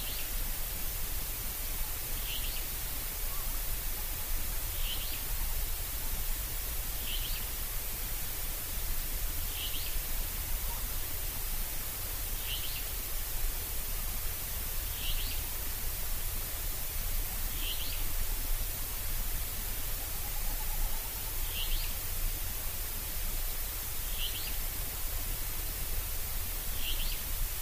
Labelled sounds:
Alder Flycatcher (Empidonax alnorum)
- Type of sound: song